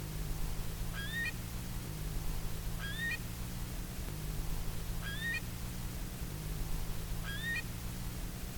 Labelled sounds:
Eurasian Curlew (Numenius arquata)
- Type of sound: nocturnal flight call
- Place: Encanyissada, Montsià (near Amposta), Tarragona, Catalunya, Spain
- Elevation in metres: 0
- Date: 2021-09-21 03:14